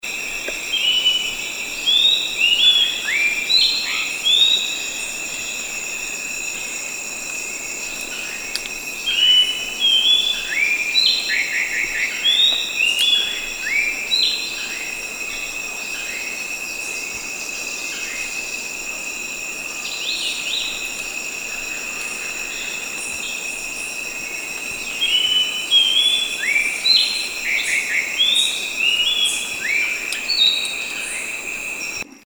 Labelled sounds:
Epaulet Oriole (Icterus cayanensis)
- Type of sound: canto
- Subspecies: cayanensis
- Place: Mutum - Transecto 07 - ME, Porto Velho-RO, Rondônia, Brazil
- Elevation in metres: 240
- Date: 2015-10-31 07:00
- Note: habitat:Amazônia - Terra Firme; recorder:Sony PCM-M10; microphone:Sennheiser ME-066; volume setting:7.; weather:Ensolarado